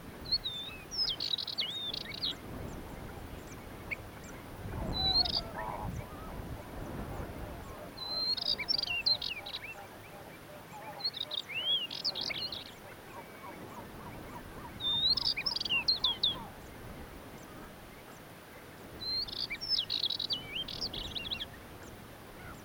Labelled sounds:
Spectacled Warbler (Curruca conspicillata)
- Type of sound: song